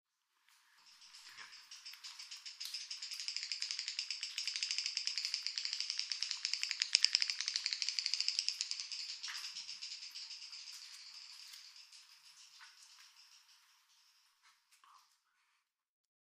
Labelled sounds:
Atiu Swiftlet (Aerodramus sawtelli)
- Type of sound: sonar clicking
- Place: Anatakitaki Cave, Atiu, Cook Islands, New Zealand
- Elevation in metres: 20
- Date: 2012-07-31 16:14
- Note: Sonar clicking of a bird flying into the darkness of the breeding cave. All Atiu Swiftlets I encountered outside the cave unfortunately remained totally silent. Big Thanks to Marshall and James from Atiu Tours for taking some extra care to make recording possible. Recording equipment: Telinga Pro 7 Stereo Dat Mic, Sound devices 702